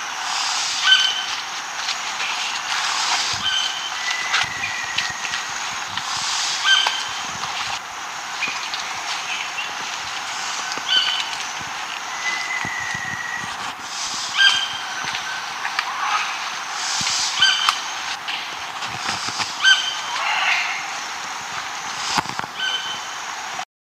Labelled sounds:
Yellow-rumped Cacique (Cacicus cela)
- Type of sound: song